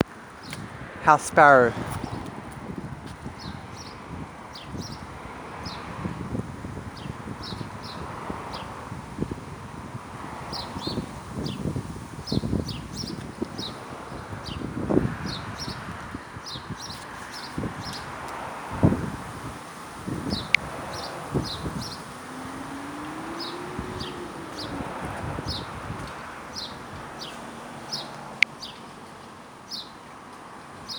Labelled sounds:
House Sparrow (Passer domesticus)
- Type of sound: song
- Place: Rosebery, Bayside Council, New South Wales, Australia
- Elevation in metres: 20
- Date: 2019-11-26 12:00